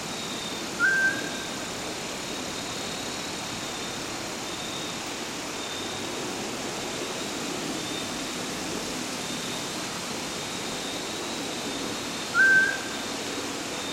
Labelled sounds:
Sulawesi Scops Owl (Otus manadensis)
- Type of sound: song
- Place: East Tomohon, North Sulawesi, Indonesia
- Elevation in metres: 750
- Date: 2013-09-24 18:30